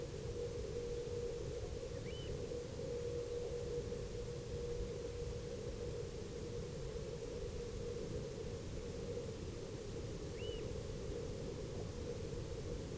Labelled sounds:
Eurasian Oystercatcher (Haematopus ostralegus)
- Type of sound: nocturnal flight call
- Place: Tjele, Viborg Municipality, Central Denmark Region, Denmark
- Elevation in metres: 10
- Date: 2024-03-07 01:30